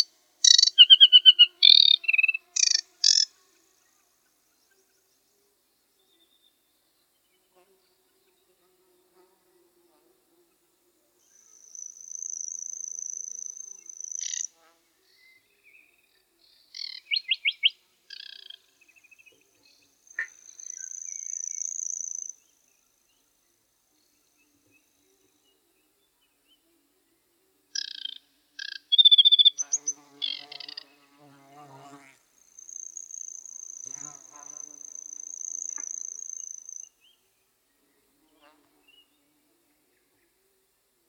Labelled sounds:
Aquatic Warbler (Acrocephalus paludicola)
- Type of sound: song